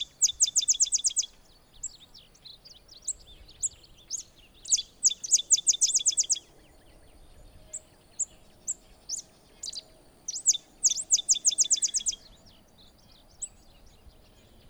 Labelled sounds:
Botteri's Sparrow (Peucaea botterii)
- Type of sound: song